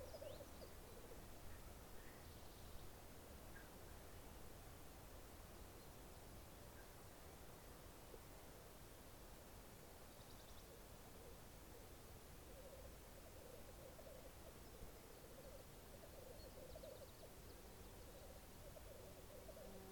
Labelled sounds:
Black Grouse (Lyrurus tetrix)
- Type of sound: song